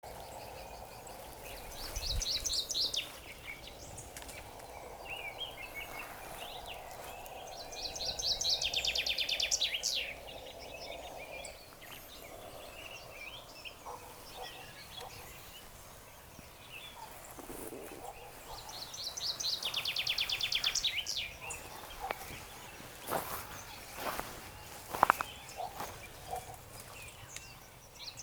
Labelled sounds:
Common Chaffinch (Fringilla coelebs)
- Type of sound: song
- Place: Sharlyksky District, Orenburgskaya oblast, Russian Federation
- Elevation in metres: 170
- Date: 2014-04-27 05:30